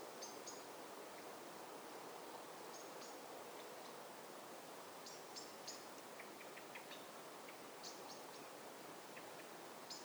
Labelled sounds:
Common Blackbird (Turdus merula)